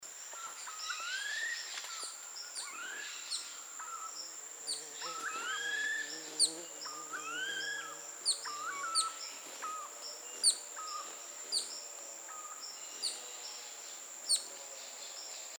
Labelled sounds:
Black-faced Cotinga (Conioptilon mcilhennyi)
- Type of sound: call
- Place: Portillo, S of Iberia, Madre de Dios, Peru
- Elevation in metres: 300
- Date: 2011-11-16 09:40
- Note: Response to whistled imitation and playback from two birds (probably same two as in XC91449). Bird in canopy over Guadua bamboo >20m up. 'Tong' call given while flying, or shortly upon landing. Tail fanned slightly. When vocalizing, head was pulled back, and pulled back farther during drawn-out part of whine, similar to Lipaugus vociferans. Flight style very similar to Querula purpurata. Adult bird collected